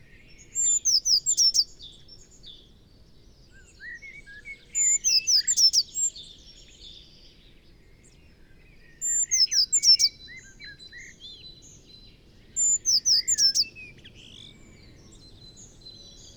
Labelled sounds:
Eurasian Blue Tit (Cyanistes caeruleus)
- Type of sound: song